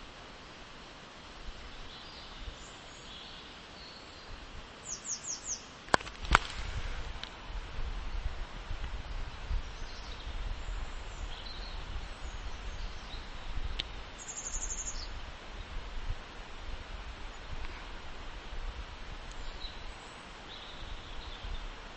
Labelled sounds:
Grey Wagtail (Motacilla cinerea)
- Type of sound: song